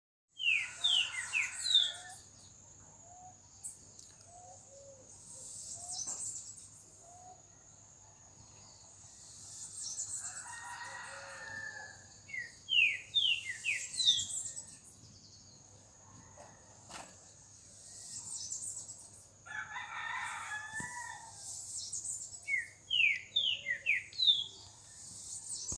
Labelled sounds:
Lesser Antillean Saltator (Saltator albicollis)
- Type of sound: song
- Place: Capesterre-Belle-Eau, Canton de Capesterre-Belle-Eau, Basse-Terre, France
- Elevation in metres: 80
- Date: 2020-01-27 13:00